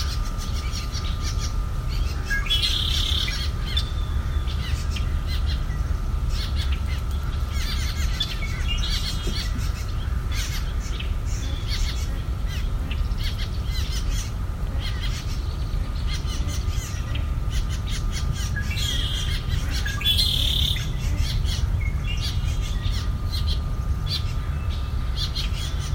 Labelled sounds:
Red-winged Blackbird (Agelaius phoeniceus)
- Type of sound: begging call